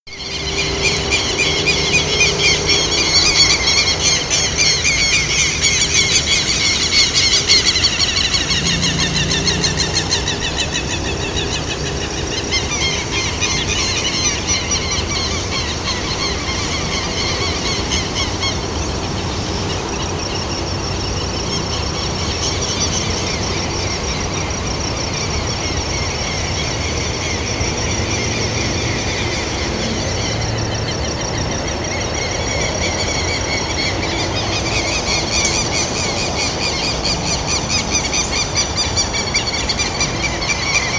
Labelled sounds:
Southern Lapwing (Vanellus chilensis)
- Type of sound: song
- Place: Ibirapuera Park, São Paulo city, São Paulo State, Brazil
- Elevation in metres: 750
- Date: 2012-12-06 09:00
- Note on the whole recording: Three individuals call and flying over the lake of this urban park